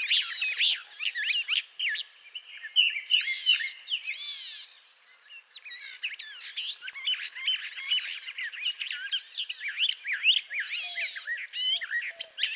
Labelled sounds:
Blue-grey Gnatcatcher (Polioptila caerulea)